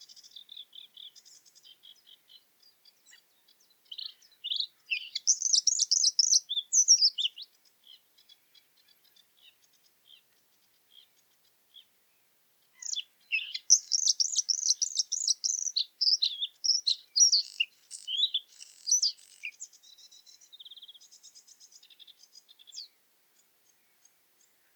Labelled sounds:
Bluethroat (Luscinia svecica)
- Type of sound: song